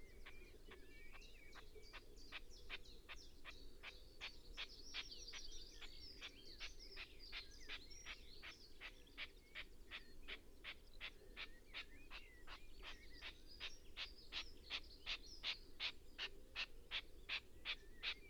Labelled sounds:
Red-legged Partridge (Alectoris rufa)
- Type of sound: call